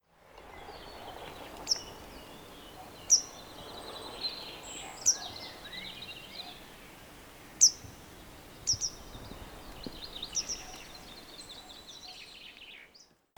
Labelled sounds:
Grey Wagtail (Motacilla cinerea)
- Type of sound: flight call
- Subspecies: patriciae
- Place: Azores, Portugal
- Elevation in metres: 500
- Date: 2015-07-04 13:30